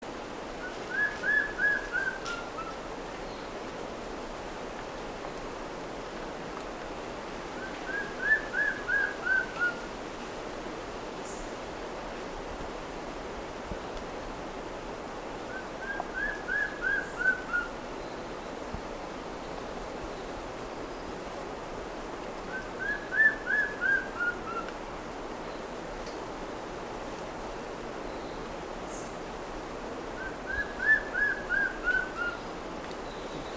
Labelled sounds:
White-streaked Antvireo (Dysithamnus leucostictus)
- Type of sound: song
- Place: V/Campucana Mocoa, Putumayo, Colombia
- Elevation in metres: 1100
- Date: 2016-01-26 15:00